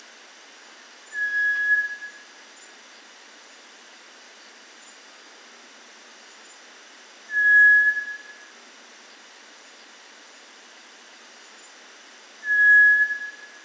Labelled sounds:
Cinereous Tinamou (Crypturellus cinereus)
- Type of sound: song
- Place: Chapada de Areia, State of Tocantins, Brazil
- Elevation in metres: 220
- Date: 2018-08-21 18:30